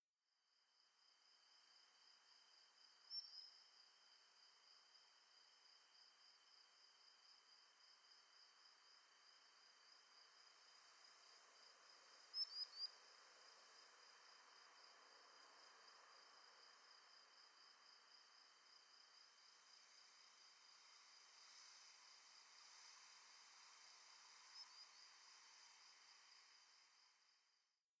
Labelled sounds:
Common Sandpiper (Actitis hypoleucos)
- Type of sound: nocturnal flight call
- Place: Baix Camp (near Riudecols), Tarragona, Catalunya, Spain
- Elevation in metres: 320
- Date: 2020-08-28 05:00